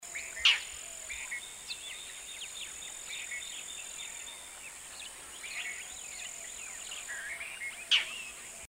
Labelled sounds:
Indochinese Roller (Coracias affinis)
- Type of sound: call
- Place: Tea plantation, Golaghat, Assam, India
- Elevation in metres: 80
- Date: 2012-11-24 15:30
- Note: Several birds seen here in the scattered trees among the rows of tea bushes